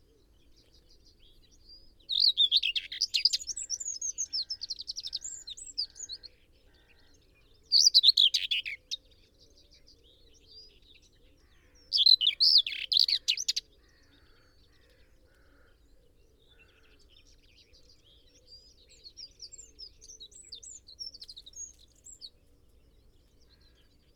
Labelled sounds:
Common Whitethroat (Curruca communis)
- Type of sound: song